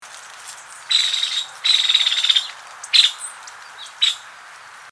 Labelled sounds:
Nuttall's Woodpecker (Dryobates nuttallii)
- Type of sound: call
- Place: McClellan Ranch Preserve, Santa Clara, California, United States
- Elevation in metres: 100
- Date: 2012-09-05 07:42
- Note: Call from an unseen bird within a large Quercus agrifolia tree